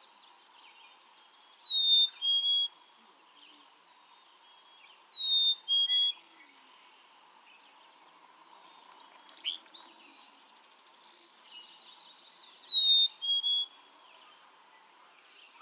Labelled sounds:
Black-capped Chickadee (Poecile atricapillus)